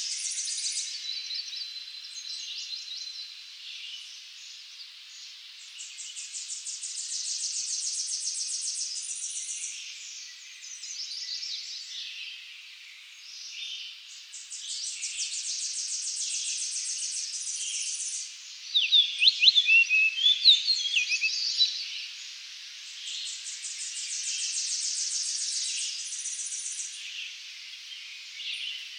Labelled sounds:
Red Fox Sparrow (Passerella iliaca)
- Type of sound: song